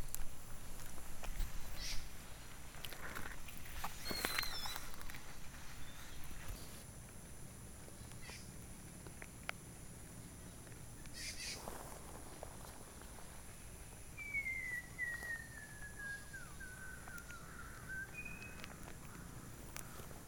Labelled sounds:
Yellowish Bulbul (Hypsipetes everetti)